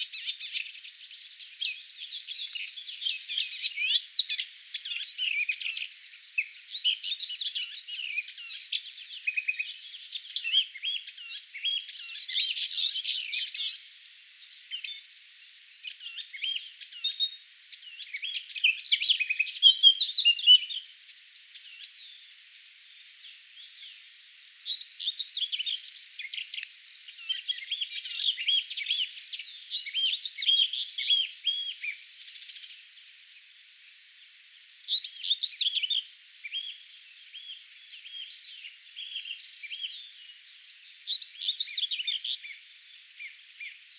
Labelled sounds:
Icterine Warbler (Hippolais icterina)
- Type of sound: song